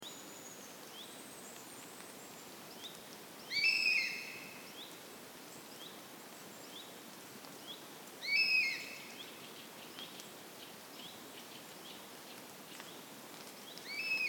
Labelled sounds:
European Honey Buzzard (Pernis apivorus)
- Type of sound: call
- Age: adult
- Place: Gemeinde Schlins (near Schlins), Feldkirch, Vorarlberg, Austria
- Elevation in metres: 600
- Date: 2015-07-27